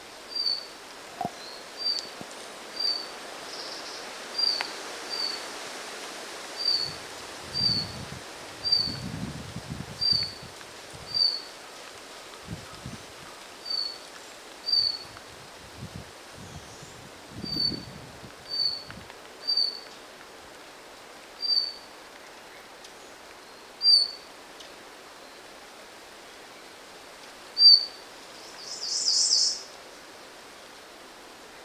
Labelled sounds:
Ijima's Leaf Warbler (Phylloscopus ijimae)
- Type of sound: call, song
- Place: Miyake, Tokyo, Japan
- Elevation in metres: 50
- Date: 2014-04-02 08:21
- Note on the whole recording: One bird, then 2 birds, giving both "whistling" call and to "trilling" song